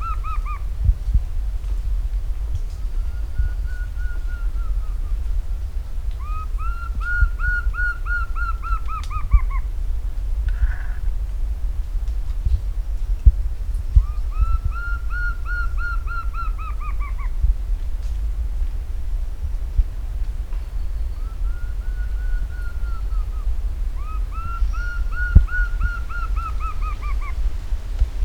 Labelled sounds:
Plumbeous Antvireo (Dysithamnus plumbeus)
- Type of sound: song